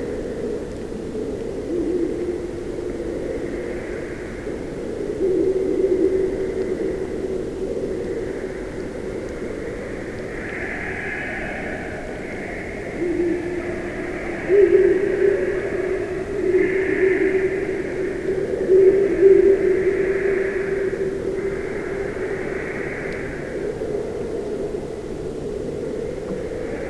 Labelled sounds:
Ural Owl (Strix uralensis)